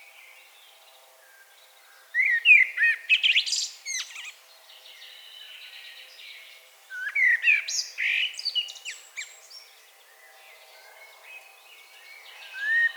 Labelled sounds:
Common Blackbird (Turdus merula)
- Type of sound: song